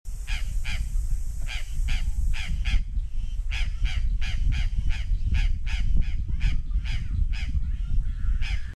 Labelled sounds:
Purplish Jay (Cyanocorax cyanomelas)
- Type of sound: call
- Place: Laguna Blanca, Dep. San Pedro, Paraguay
- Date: 2008-10-19